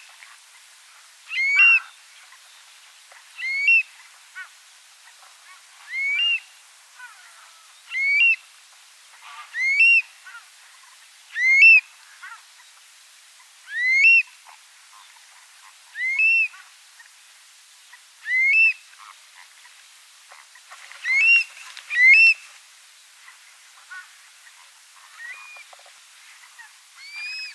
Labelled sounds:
Eurasian Stone-curlew (Burhinus oedicnemus)